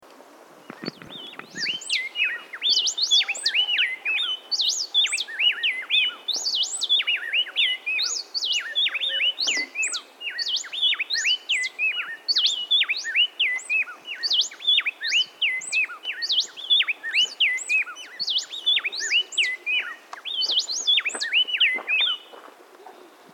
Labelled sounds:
Plain-tailed Wren (Pheugopedius euophrys)
- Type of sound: song
- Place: Concepcion, Junín, Peru
- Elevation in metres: 3300
- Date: 2013-10-05 08:31